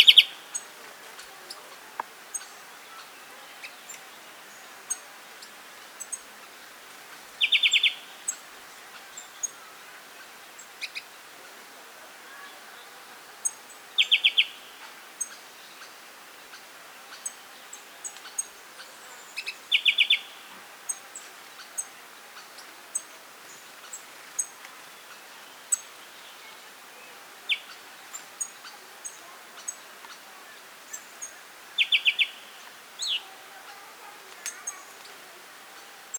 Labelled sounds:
Thick-billed Euphonia (Euphonia laniirostris)
- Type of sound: call